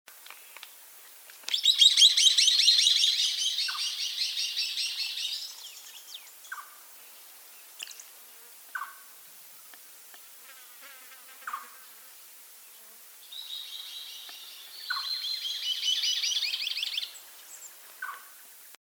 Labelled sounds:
Scimitar-billed Woodcreeper (Drymornis bridgesii)
- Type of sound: call, song
- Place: Agua Blanca, Santa Cruz, Bolivia
- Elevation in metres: 500
- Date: 2001-09-25 10:00
- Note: Natural duet from a pair (same as in XC145435) in a patch of quebracho trees with dense understory in chaco woodland. Overcast and remarkably cool weather